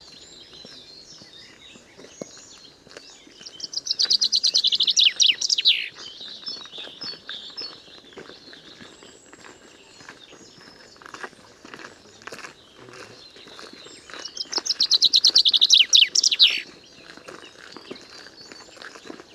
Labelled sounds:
Common Chaffinch (Fringilla coelebs)
- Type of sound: song, footsteps, human voices
- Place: RSPB Ham Wall, Somerset, England, United Kingdom
- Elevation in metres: 0
- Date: 2023-05-17 10:04